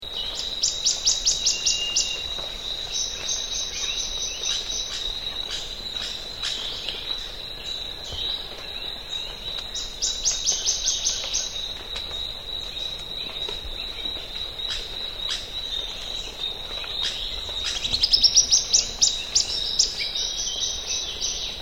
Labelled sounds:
Plain Xenops (Xenops minutus)
- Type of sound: Song
- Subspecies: obsoletus
- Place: Serranía Pilón, Pilón Lajas Biosphere Reserve, Beni, Bolivia
- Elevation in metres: 350
- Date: 1997-06-11 7:51
- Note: Certainty: 99%. Two birds. At 975 m